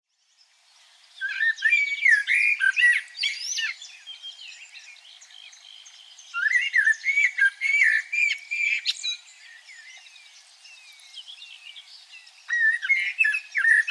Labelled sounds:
Common Blackbird (Turdus merula)
- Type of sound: song
- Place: Lümanda vald, Saaremaa, Estonia
- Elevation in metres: 0
- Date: 2017-06-11 04:18